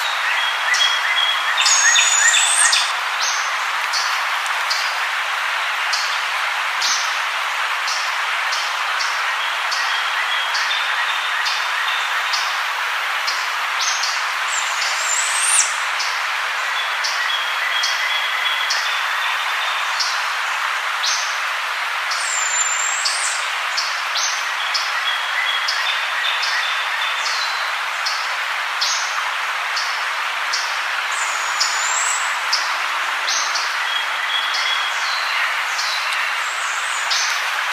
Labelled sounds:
Barred Owl (Strix varia)
- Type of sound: begging call
- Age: juvenile
- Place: Blue River Parkway Trail, Minor Park, Kansas City, Jackson County, Missouri, United States
- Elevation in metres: 240
- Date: 2016-07-01 20:30